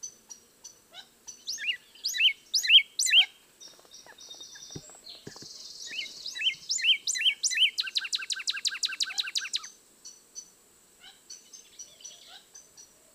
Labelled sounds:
Northern Cardinal (Cardinalis cardinalis)
- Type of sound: song